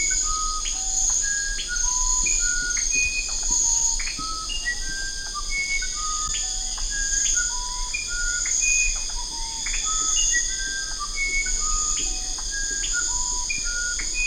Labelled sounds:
Musician Wren (Cyphorhinus arada)
- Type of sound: song